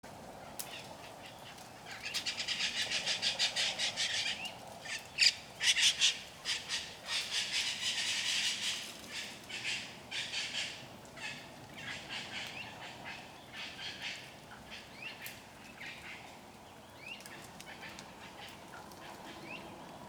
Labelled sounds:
White-fronted Amazon (Amazona albifrons)
- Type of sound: call, flight call
- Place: Santa Cruz-Ostional, Santa Cruz, Provincia de Guanacaste, Costa Rica
- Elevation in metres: 70
- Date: 2018-03-11 16:30
- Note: small flock flying over